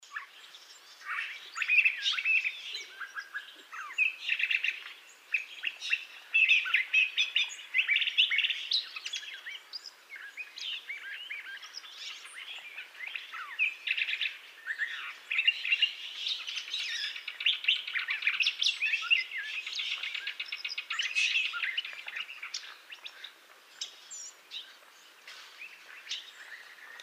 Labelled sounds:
Curve-billed Thrasher (Toxostoma curvirostre)
- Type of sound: song
- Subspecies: celsum
- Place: Portal, Arizona, United States
- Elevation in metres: 1400
- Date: 2014-12-09 07:46